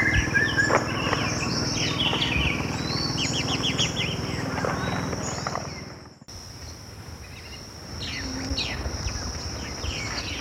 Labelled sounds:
Three-striped Flycatcher (Conopias trivirgatus)
- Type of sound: call